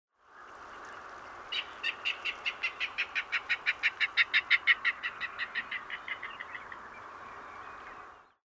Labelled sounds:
Ridgway's Rail (Rallus obsoletus)
- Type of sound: call
- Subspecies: levipes
- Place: Tijuana Slough NWR, trail from south end of 5th street, Imperial Beach, California, United States
- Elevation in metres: 0
- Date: 2015-04-18 07:33